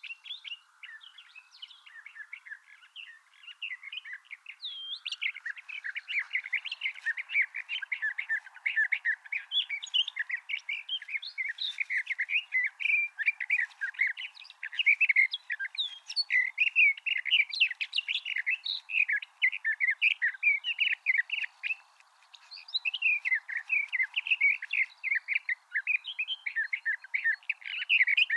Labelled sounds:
Sage Thrasher (Oreoscoptes montanus)
- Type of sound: song